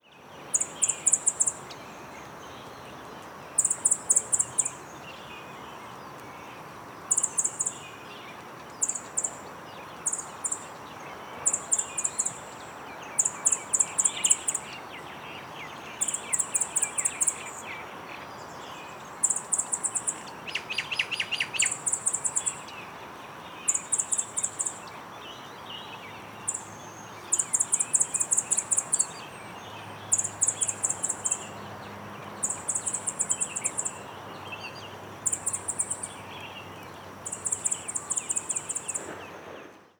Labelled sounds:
Red Fody (Foudia madagascariensis)
- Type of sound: song
- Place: Etang du Gol, Saint-Louis, Reunion Island, France
- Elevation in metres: 10
- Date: 2017-09-23 16:45
- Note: Same bird as XC400800